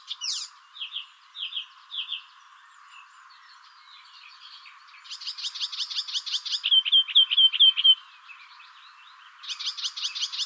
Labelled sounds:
Icterine Warbler (Hippolais icterina)
- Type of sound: song